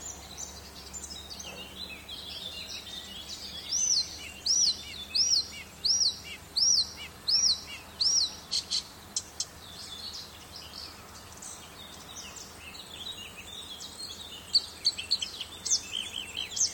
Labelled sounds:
Blyth's Reed Warbler (Acrocephalus dumetorum)
- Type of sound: song